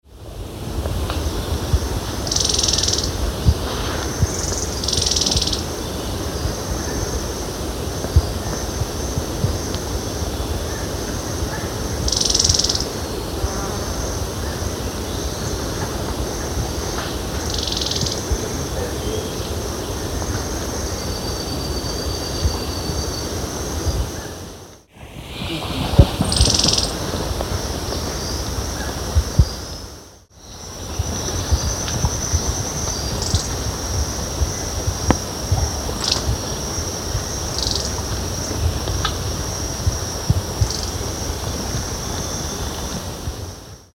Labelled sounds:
Foothill Stipplethroat (Epinecrophylla spodionota)
- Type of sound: call
- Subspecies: spodionota
- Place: Morona-Santiago: e-slope Cord. de Cutucú: Uuntsuants, Ecuador
- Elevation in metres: 1100
- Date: 2002-01-26 17:43